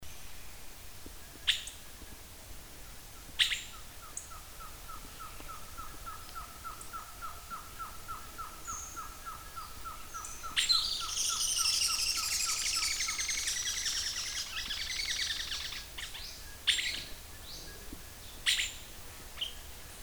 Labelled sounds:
Streaked Flycatcher (Myiodynastes maculatus)
- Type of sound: call, song
- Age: adult
- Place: Lençóis, Chapada Diamantina, Bahia, Brazil
- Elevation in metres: 440
- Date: 2020-08-24 06:30